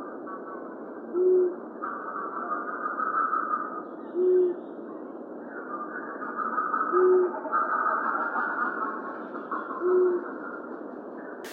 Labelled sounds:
Long-eared Owl (Asio otus)
- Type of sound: song